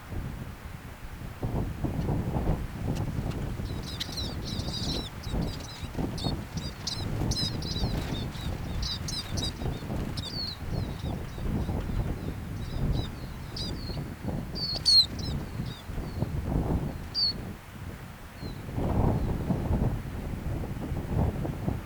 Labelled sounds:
Eurasian Siskin (Spinus spinus)
- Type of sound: call, flight call
- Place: Schlappinerjoch, Gargellen, Bez. Bludenz, Vorarlberg, Austria
- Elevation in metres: 2200
- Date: 2021-09-26 09:30
- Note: "DayMig", mountain pass, 2200m